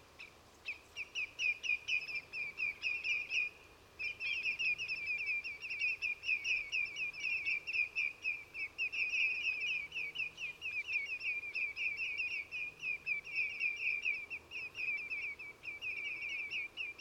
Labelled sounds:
Common Greenshank (Tringa nebularia)
- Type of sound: nocturnal flight call